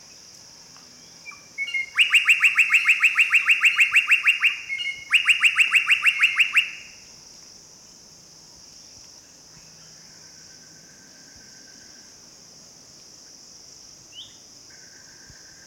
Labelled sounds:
Greater Racket-tailed Drongo (Dicrurus paradiseus)
- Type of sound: song